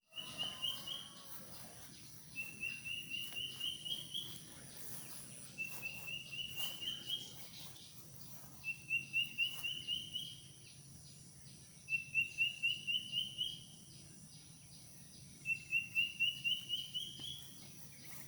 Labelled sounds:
Square-tailed Drongo-Cuckoo (Surniculus lugubris)
- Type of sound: alarm call, begging call, call
- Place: Gombak, Selangor, Malaysia
- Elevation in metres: 130
- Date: 2018-06-16 07:00